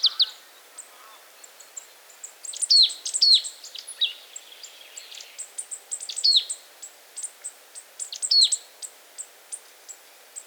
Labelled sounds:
Marsh Tit (Poecile palustris)
- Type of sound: song